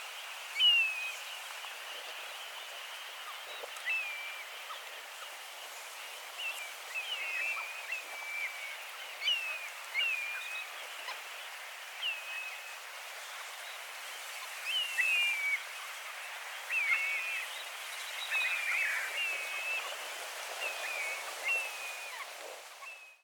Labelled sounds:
Grey Plover (Pluvialis squatarola)
- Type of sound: call
- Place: Le Teich, Gironde, Nouvelle-Aquitaine, France
- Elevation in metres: 0
- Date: 2021-10-12 10:30